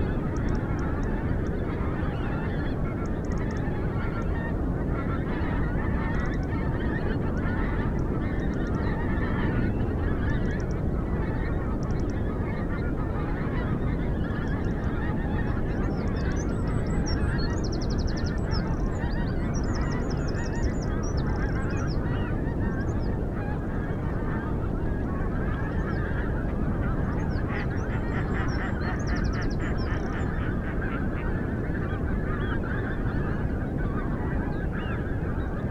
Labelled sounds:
Pink-footed Goose (Anser brachyrhynchus)